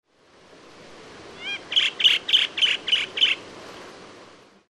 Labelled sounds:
Common Myna (Acridotheres tristis)
- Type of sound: call
- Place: New Zealand Arutanga, Aitutaki, Cook Islands, New Zealand
- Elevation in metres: 10
- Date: 2012-07-24 13:32